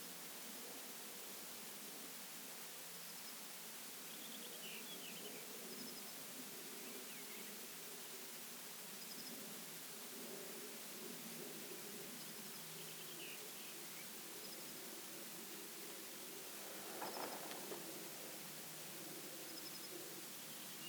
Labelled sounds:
Common Rock Thrush (Monticola saxatilis)
- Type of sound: song